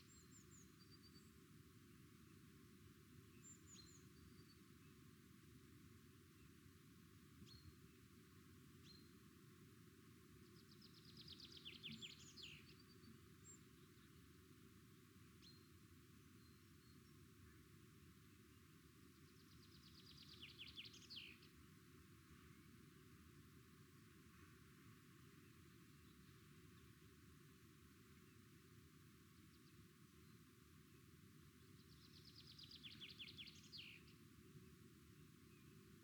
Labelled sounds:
Common Chaffinch (Fringilla coelebs)